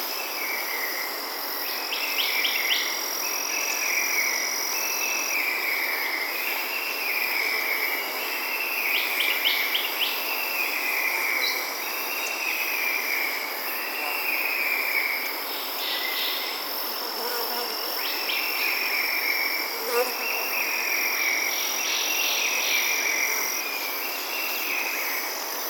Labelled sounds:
Barred Long-tailed Cuckoo (Cercococcyx montanus)
- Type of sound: song
- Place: Vikongwa camp and general area, Ndundulu, Udzungwa Mts, Tanzania
- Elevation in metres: 1380
- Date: 2018-11-01 09:15